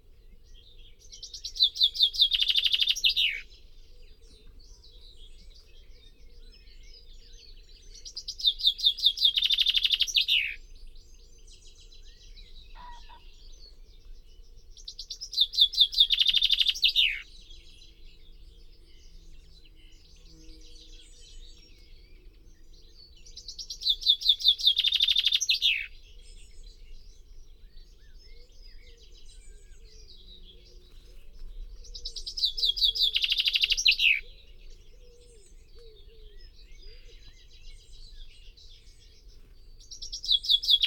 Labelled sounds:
Common Chaffinch (Fringilla coelebs)
- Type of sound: song